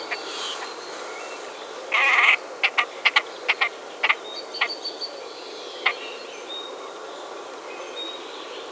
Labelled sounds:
Great Crested Grebe (Podiceps cristatus)
- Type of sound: call, pair mating
- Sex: female, male
- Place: Włodawa (near Żłobek), włodawski, lubelskie, Poland
- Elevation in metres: 160
- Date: 2019-03-21 09:00